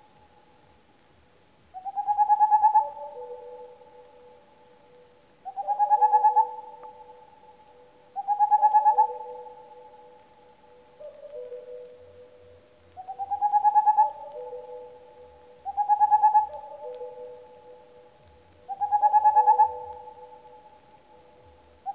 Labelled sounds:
Boreal Owl (Aegolius funereus)
- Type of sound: song